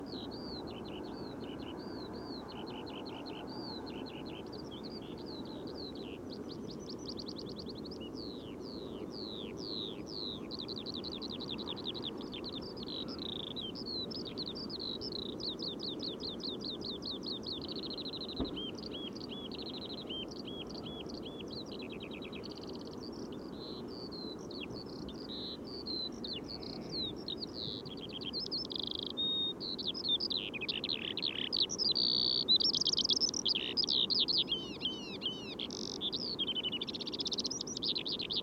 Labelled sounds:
Eurasian Skylark (Alauda arvensis)
- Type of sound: song
- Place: Castlegregory, Kerry, County Kerry, Ireland
- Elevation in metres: 10
- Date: 2022-04-10 10:00